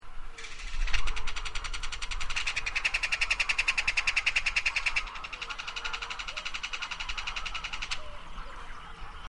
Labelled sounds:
Ringed Kingfisher (Megaceryle torquata)
- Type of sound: song
- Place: Pantanal Wildlife Center, MT, Brazil
- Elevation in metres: 110
- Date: 2011-09-01 05:33
- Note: Pair of birds flying into nearby tree (< 10m). Habitat is tropical deciduous woodland in dry season